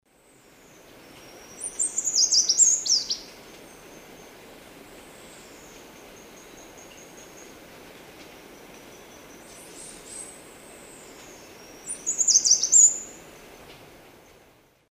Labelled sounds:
Choco Vireo (Vireo masteri)
- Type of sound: song
- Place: Esmeraldas: El Cristal Alto, Río Pachamama valley, Ecuador
- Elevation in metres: 1250